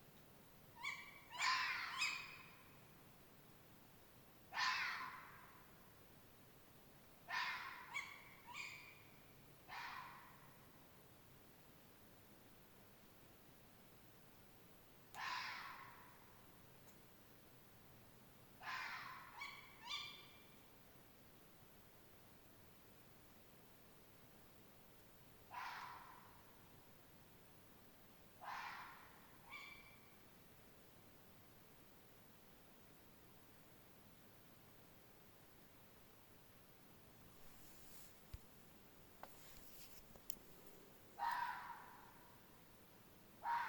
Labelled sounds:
Tawny Owl (Strix aluco)
- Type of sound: alarm call